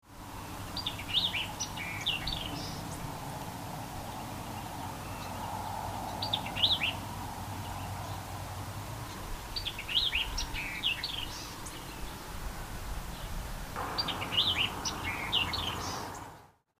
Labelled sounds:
White-eyed Vireo (Vireo griseus)
- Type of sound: song
- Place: Neals Lodges, Concan, TX, United States